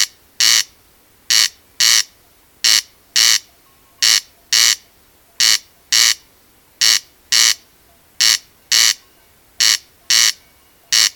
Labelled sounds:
Corn Crake (Crex crex)
- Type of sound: song